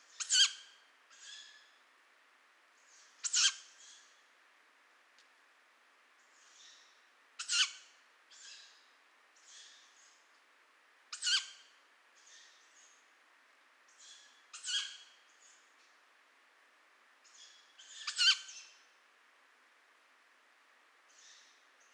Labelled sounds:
Tawny Owl (Strix aluco)
- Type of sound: begging call